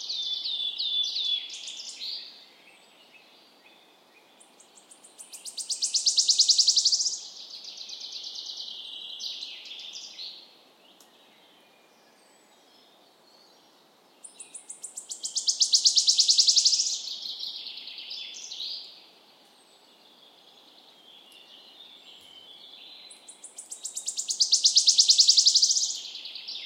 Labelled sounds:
Wood Warbler (Phylloscopus sibilatrix)
- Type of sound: song